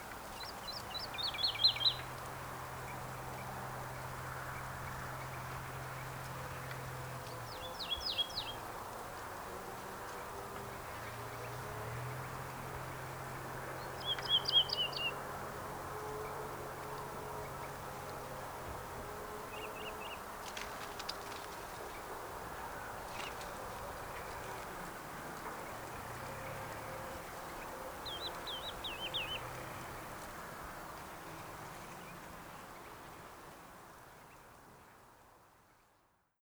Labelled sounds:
Woodlark (Lullula arborea)
- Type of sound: song